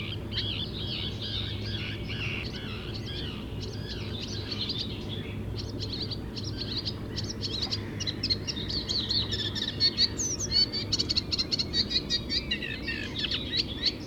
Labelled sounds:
Eurasian Reed Warbler (Acrocephalus scirpaceus)
- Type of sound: song